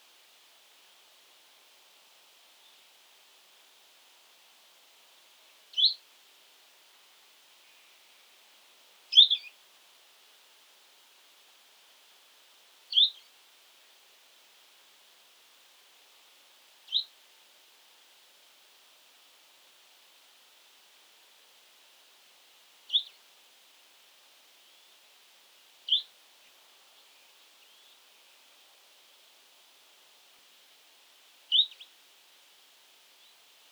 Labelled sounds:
Pallas's Leaf Warbler (Phylloscopus proregulus)
- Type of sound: call